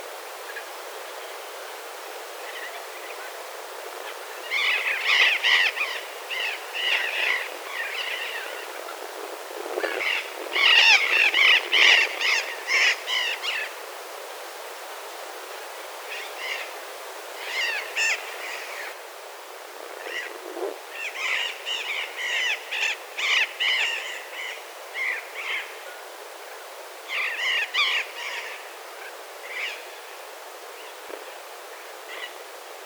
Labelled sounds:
Blue-winged Macaw (Primolius maracana)
- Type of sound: flight call